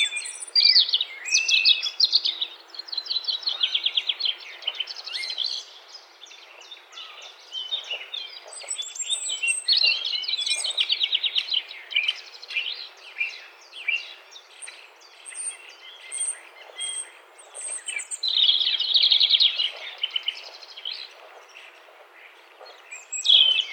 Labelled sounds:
Song Thrush (Turdus philomelos)
- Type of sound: song